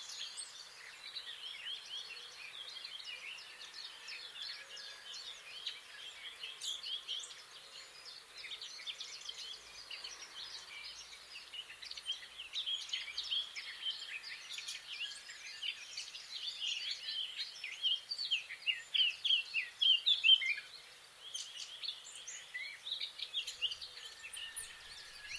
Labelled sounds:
Eurasian Blackcap (Sylvia atricapilla)
- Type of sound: song